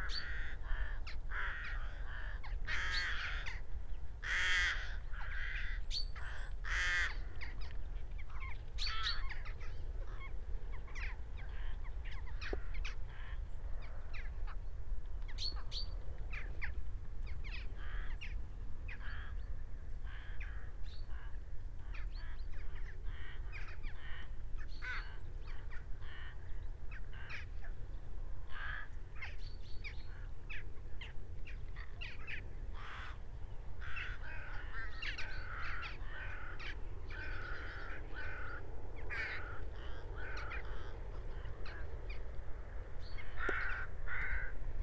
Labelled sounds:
Rook (Corvus frugilegus)